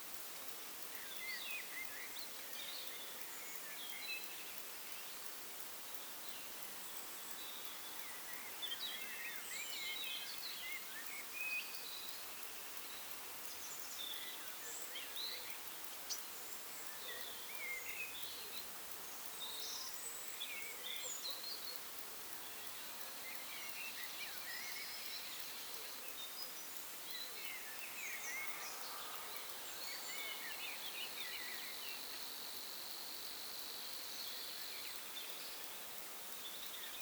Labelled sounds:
Savi's Warbler (Locustella luscinioides)